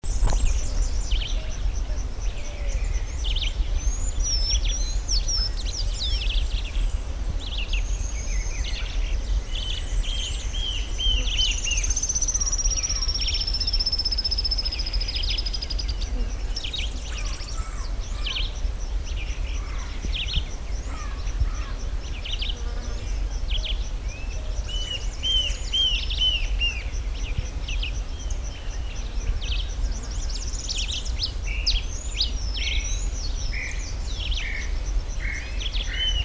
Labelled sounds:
Narrow-billed Woodcreeper (Lepidocolaptes angustirostris)
- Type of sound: song
- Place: Santiago del Estero: Destacamento El Guayacán, PN Copo, Argentina
- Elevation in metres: 180
- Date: 2021-11-14 06:11